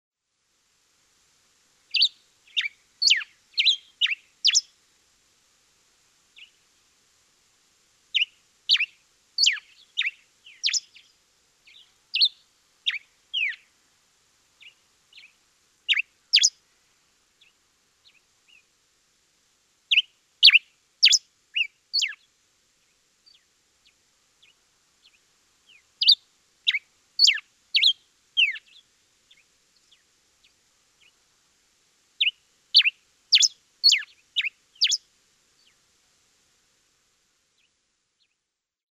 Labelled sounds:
Diuca Finch (Diuca diuca)
- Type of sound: song
- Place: Villa Pehuenia, Neuquen, Argentina
- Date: 2005-01-23